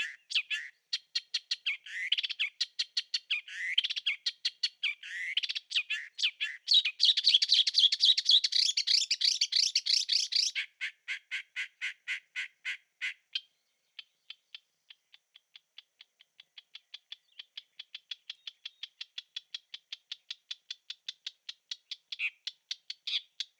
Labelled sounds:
Thick-billed Warbler (Arundinax aedon)
- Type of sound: song